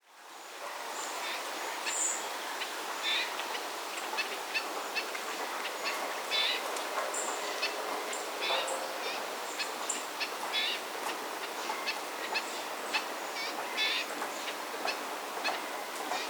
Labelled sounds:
Garden Warbler (Sylvia borin)
- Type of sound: call
- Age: juvenile
- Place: Uutela, Helsinki, Uusimaa, Finland
- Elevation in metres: 10
- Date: 2021-08-13 10:10
- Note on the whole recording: Presumed juveniles calling